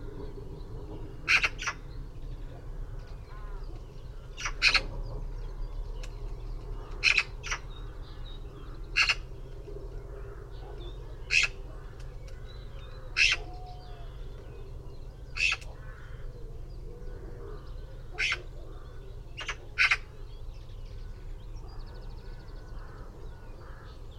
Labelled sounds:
Eurasian Magpie (Pica pica)
- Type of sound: call